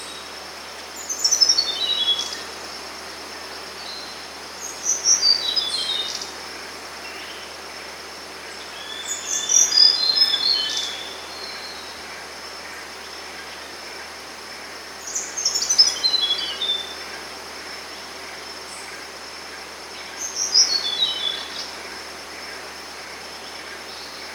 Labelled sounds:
Fulvous-chested Jungle Flycatcher (Cyornis olivaceus)
- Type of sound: song
- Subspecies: olivaceus
- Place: Campground, Poring Hot Springs, Malaysia
- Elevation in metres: 550
- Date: 2018-02-27 07:00